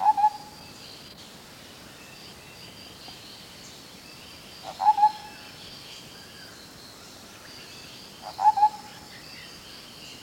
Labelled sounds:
Indian Scimitar Babbler (Pomatorhinus horsfieldii)